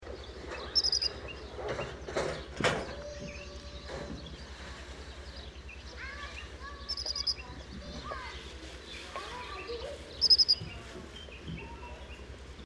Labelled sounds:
Radde's Accentor (Prunella ocularis)
- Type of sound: call
- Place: Wadi Shees Park, United Arab Emirates
- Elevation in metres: 480
- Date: 2021-12-17 08:00